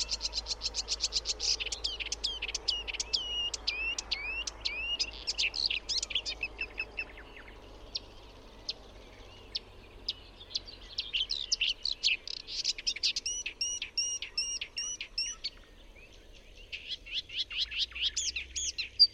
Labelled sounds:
Marsh Warbler (Acrocephalus palustris)
- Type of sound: song